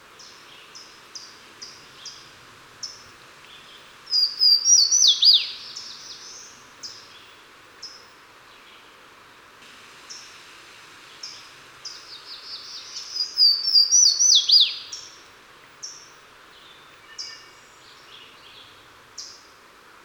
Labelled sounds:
Swainson's Warbler (Limnothlypis swainsonii)
- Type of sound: song